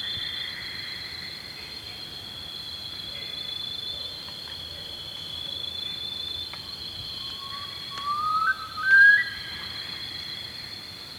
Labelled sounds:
Band-tailed Guan (Penelope argyrotis)
- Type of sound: song